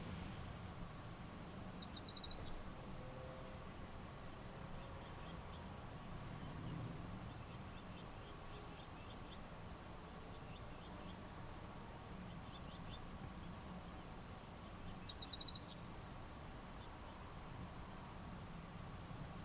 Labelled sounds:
Corn Bunting (Emberiza calandra)
- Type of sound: song
- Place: Gingelom, Limburg, Flanders, Belgium
- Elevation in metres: 100
- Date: 2014-05-13 17:50